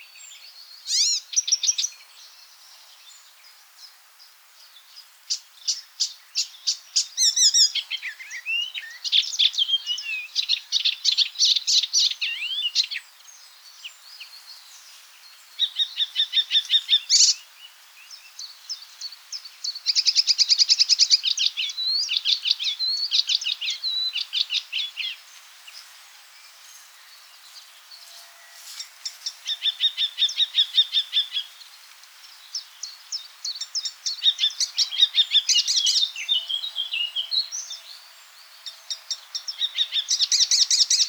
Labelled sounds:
Icterine Warbler (Hippolais icterina)